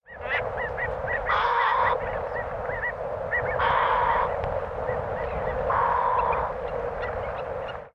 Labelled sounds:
Snowy Egret (Egretta thula)